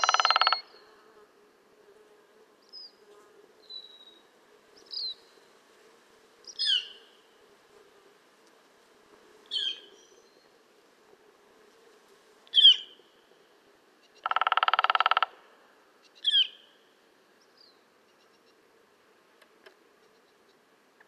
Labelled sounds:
Nuttall's Woodpecker (Dryobates nuttallii)